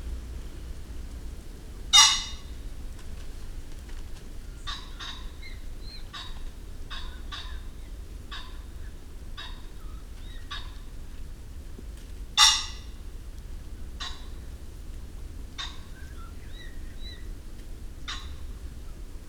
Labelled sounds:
Common Pheasant (Phasianus colchicus)
- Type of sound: call